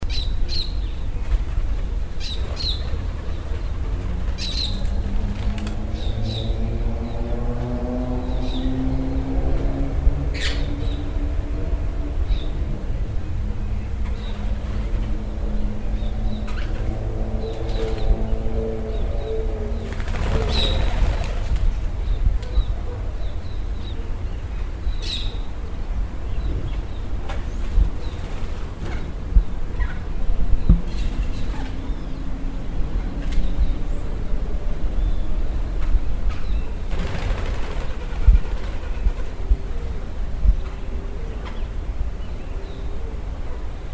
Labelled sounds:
Plain Parakeet (Brotogeris tirica)
- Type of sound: call, song
- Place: Interlagos, São Paulo, Brazil
- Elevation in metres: 800
- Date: 2010-10-24 11:00
- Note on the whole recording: FNJV 30162